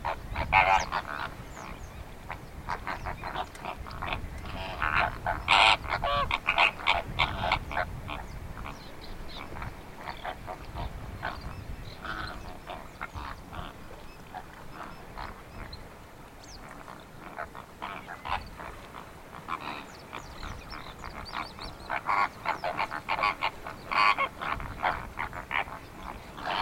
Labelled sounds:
Lesser Flamingo (Phoeniconaias minor)
- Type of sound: call
- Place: Lake Nakuru National Park, Kenya
- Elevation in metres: 1800
- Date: 2016-12-24 12:30